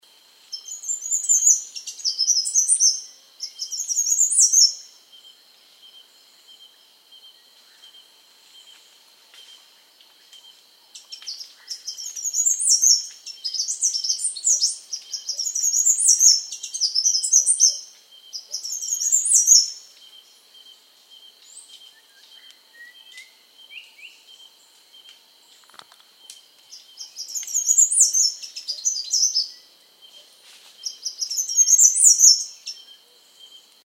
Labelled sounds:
Grey-throated Warbler (Myiothlypis cinereicollis)
- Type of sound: song
- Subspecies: cinereicollis
- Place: 2km southeast of La Azulita, Mérida, Venezuela
- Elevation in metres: 1500
- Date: 2006-08-10 07:30
- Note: Song (duet) from a pair, in response to playback